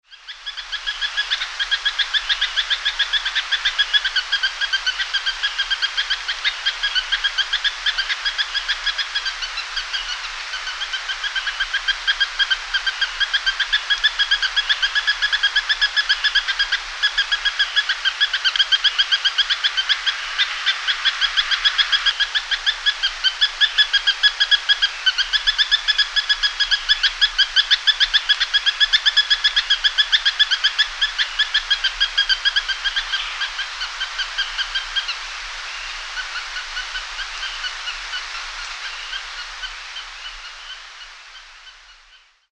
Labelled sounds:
Des Murs's Wiretail (Sylviorthorhynchus desmurii)
- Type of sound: song
- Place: Argentina PN Lanin, Neuquen, Argentina
- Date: 2002-01-24